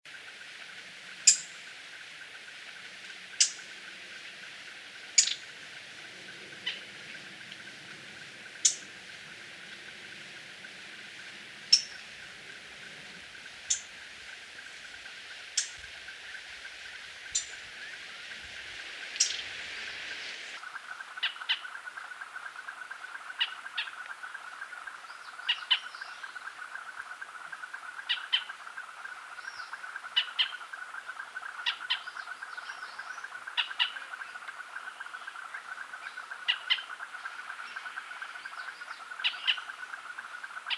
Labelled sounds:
Pinto's Spinetail (Synallaxis infuscata)
- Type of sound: call, song
- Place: Serra do Ouro, Estação Ecológica de Murici, Murici, Alagoas, Brazil
- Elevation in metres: 480
- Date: 2002-10-06 8:15
- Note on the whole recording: DCB 424-5, natural and after play-back